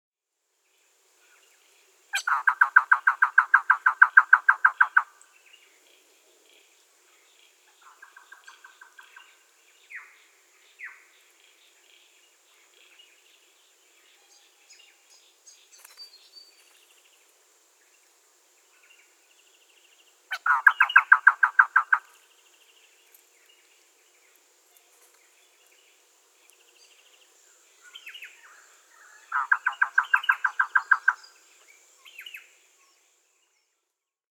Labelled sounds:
White-eared Honeyeater (Nesoptilotis leucotis)
- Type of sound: song
- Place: Dunn's Swamp, Wollemi National Park, New South Wales, Australia
- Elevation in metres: 650
- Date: 2020-06-30 07:30